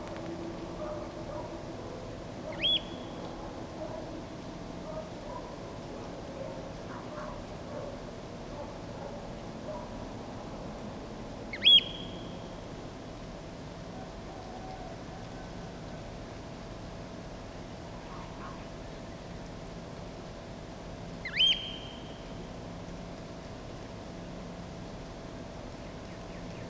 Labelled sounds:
Eurasian Oystercatcher (Haematopus ostralegus)
- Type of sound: nocturnal flight call